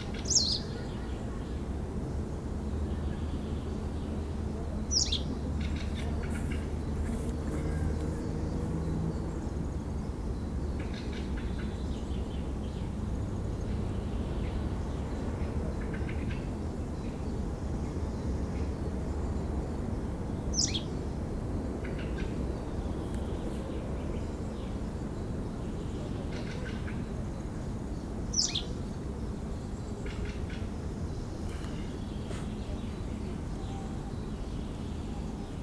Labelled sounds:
White Wagtail (Motacilla alba)
- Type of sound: call